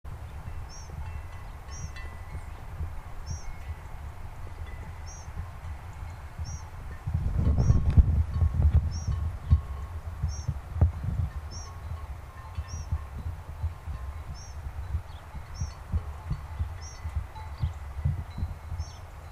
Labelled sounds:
Dunnock (Prunella modularis)
- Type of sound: call
- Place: rivera del huéznar, sierra norte, sevilla, andalucía, Spain
- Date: 2015-01-16